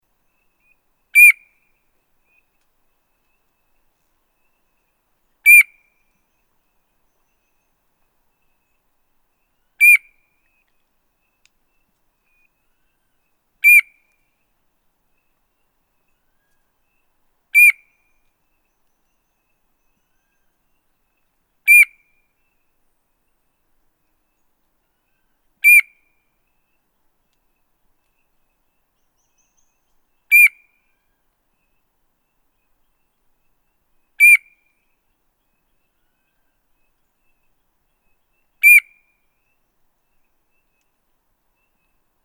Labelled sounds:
Oxapampa Antpitta (Grallaria centralis)
- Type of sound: song
- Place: Apalla-Andamarca Road, Junin, Peru
- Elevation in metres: 2700
- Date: 2011-10-01 17:15
- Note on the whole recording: in response to playback of XC87997